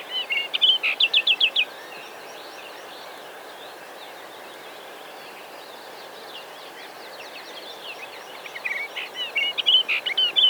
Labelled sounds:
Booted Warbler (Iduna caligata)
- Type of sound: song